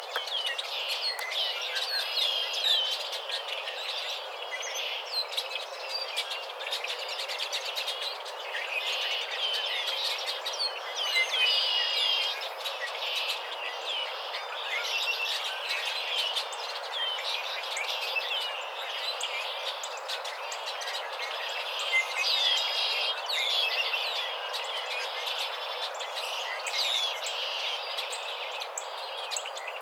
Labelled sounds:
Red-winged Blackbird (Agelaius phoeniceus)
- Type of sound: call
- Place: Ernest Oros Nature Preserve, Avenel, New Jersey, United States
- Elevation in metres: 0
- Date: 2021-04-09 09:00